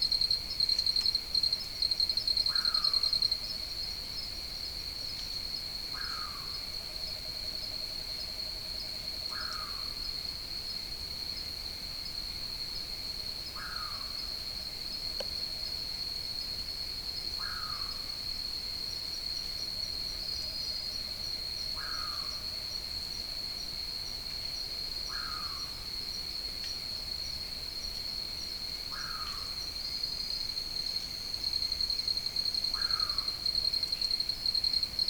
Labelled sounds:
Ocellated Poorwill (Nyctiphrynus ocellatus)
- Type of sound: song